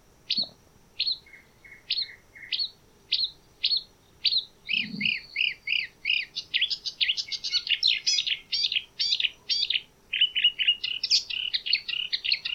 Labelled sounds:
Marsh Warbler (Acrocephalus palustris)
- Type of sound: song